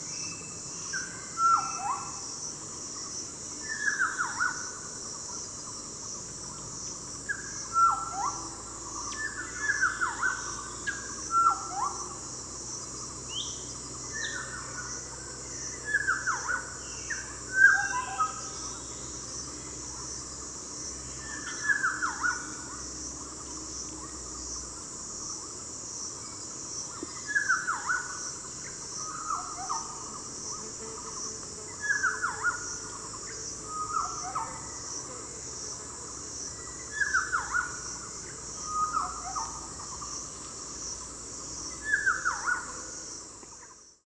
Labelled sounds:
Maroon Oriole (Oriolus traillii)
- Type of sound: song